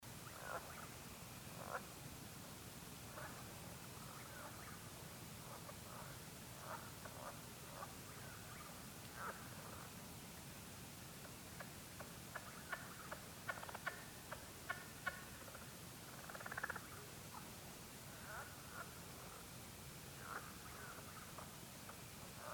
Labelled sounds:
Chuck-will's-widow (Antrostomus carolinensis)
- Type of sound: song
- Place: Upper Township, Cape May County, New Jersey, United States
- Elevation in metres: 0
- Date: 2015-06-30 22:00